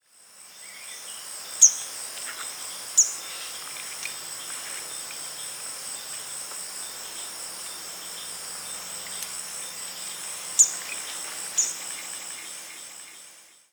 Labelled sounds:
Scarlet-backed Flowerpecker (Dicaeum cruentatum)
- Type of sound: call
- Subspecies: cruentatum
- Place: Telecom Road, Wang Mai village, Chumphon, Thailand
- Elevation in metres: 380
- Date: 2018-10-21 08:04